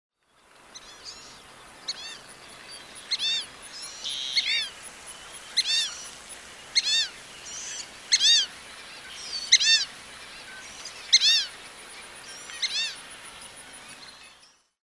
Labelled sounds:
Fulvous Whistling Duck (Dendrocygna bicolor)
- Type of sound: flight call
- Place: Lake Apopka Wildlife Drive, Orange County, Florida, United States
- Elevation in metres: 20
- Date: 2018-05-13 12:20